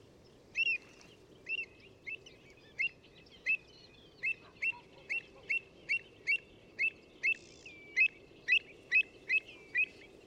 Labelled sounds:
Pied Avocet (Recurvirostra avosetta)
- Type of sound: alarm call
- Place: Saint-Vigor-d'Ymonville G76511, France
- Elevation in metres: 0
- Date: 2022-07-01 07:23